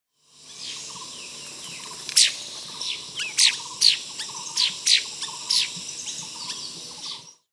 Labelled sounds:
Sultan Tit (Melanochlora sultanea)
- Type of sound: call
- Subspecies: flavocristata
- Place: Fraser's Hill, Pahang, Malaysia
- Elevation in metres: 1200
- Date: 2019-09-14 08:00